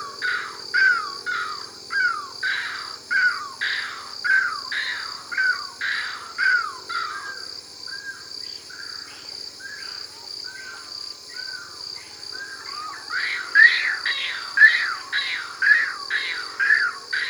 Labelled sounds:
Pale-vented Bush-hen (Amaurornis moluccana)
- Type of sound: call